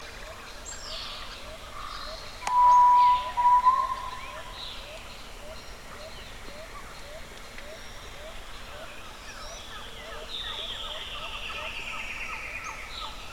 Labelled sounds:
Red-legged Tinamou (Crypturellus erythropus)
- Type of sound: song
- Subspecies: erythropus
- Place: Dry forest W of El Palmar, Bolivar, Venezuela
- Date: 2003-08-05 06:45
- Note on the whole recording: ID certainty 100%. (Archiv. tape 176 side A track 14 seq. B)